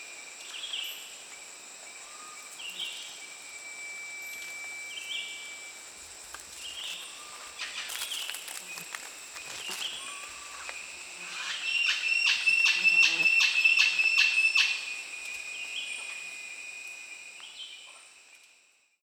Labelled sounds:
Red-fan Parrot (Deroptyus accipitrinus)
- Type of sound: call